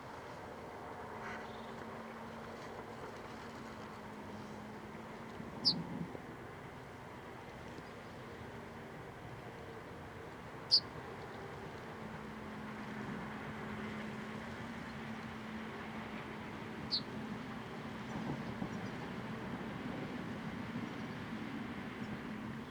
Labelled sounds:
Yellowhammer (Emberiza citrinella)